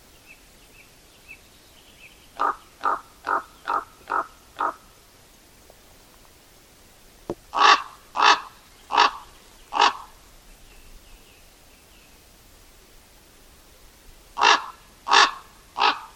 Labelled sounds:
Northern Raven (Corvus corax)
- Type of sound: call